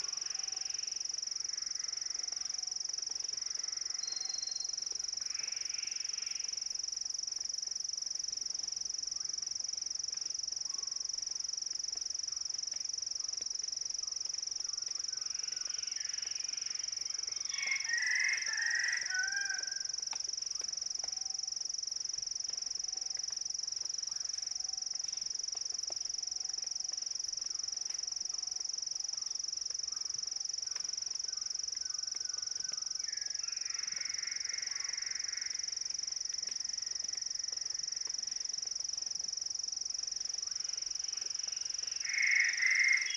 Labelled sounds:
Standardwing (Semioptera wallacii)
- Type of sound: song